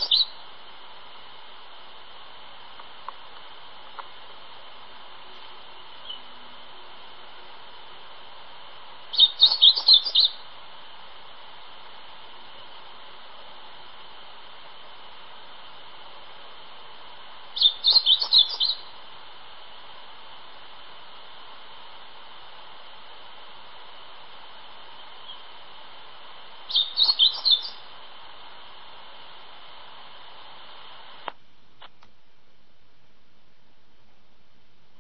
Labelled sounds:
Blackish-blue Seedeater (Amaurospiza moesta)
- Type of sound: song